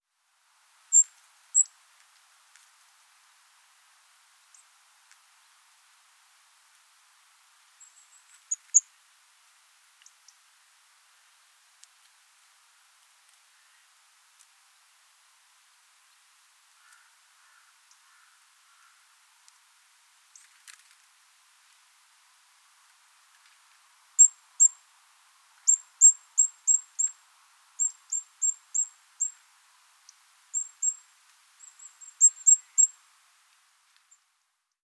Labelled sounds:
Common Firecrest (Regulus ignicapilla)
- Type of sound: call
- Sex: female
- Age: adult
- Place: Astorga (near Velilla de la Reina), León, Castile and León, Spain
- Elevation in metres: 950
- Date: 2023-12-15 11:40
- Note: Adult female calling when feeding in a Holm oak